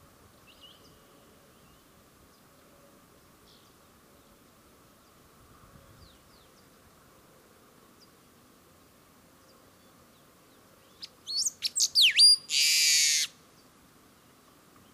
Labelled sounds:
Long-tailed Meadowlark (Leistes loyca)
- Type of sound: song